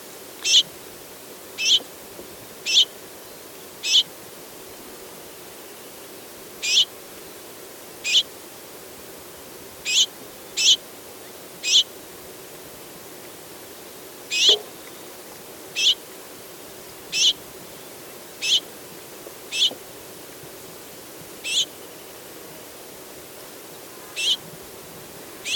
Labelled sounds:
House Finch (Haemorhous mexicanus)
- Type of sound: begging call